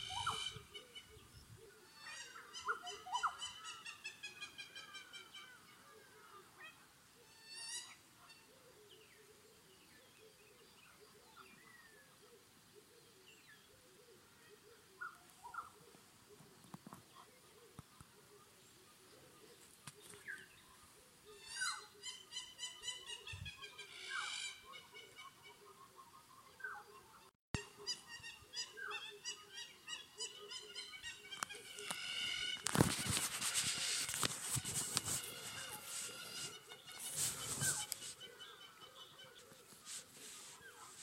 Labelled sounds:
Hamerkop (Scopus umbretta)
- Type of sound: song